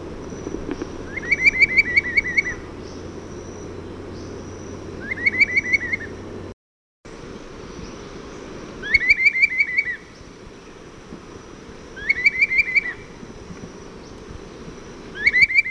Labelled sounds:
Bright-rumped Attila (Attila spadiceus)
- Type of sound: call